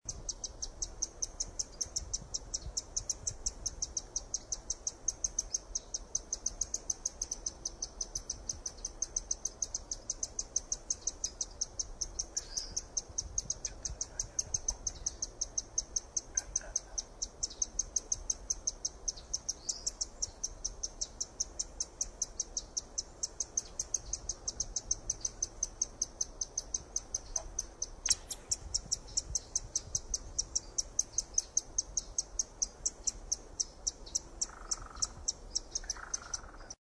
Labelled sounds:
Violet-capped Woodnymph (Thalurania glaucopis)